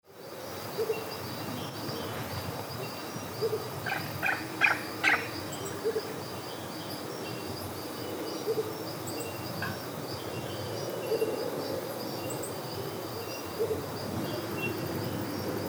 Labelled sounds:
Amazonian Motmot (Momotus momota)
- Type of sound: song
- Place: Pantiacolla Lodge, Madre de Dios, Peru
- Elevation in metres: 420
- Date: 2019-09-28 05:09